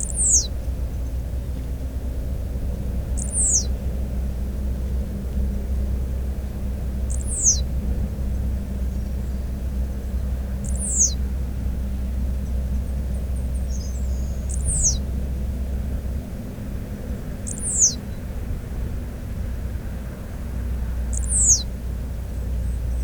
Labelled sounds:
Blue-black Grassquit (Volatinia jacarina)
- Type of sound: song